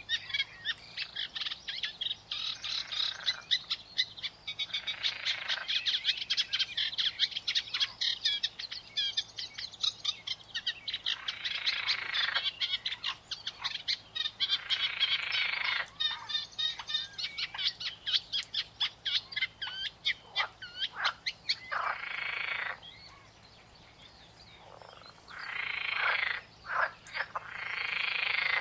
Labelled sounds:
Eurasian Reed Warbler (Acrocephalus scirpaceus)
- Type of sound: song